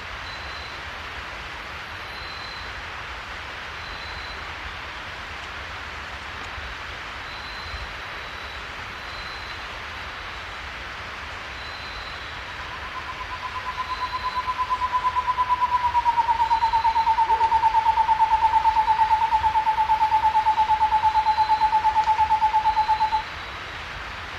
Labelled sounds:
Rufescent Screech Owl (Megascops ingens)
- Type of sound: song